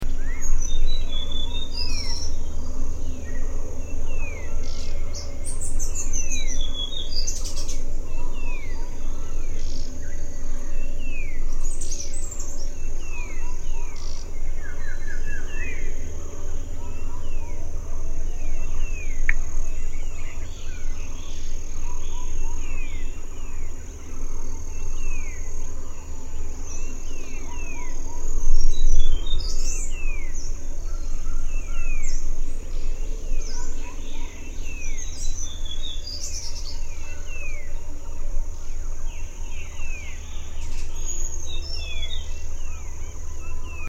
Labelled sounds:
Pale-chinned Blue Flycatcher (Cyornis poliogenys)
- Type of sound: call, song
- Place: Kaziranga National Park, Assam near park entrance, India
- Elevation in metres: 100
- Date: 2011-04-11 09:00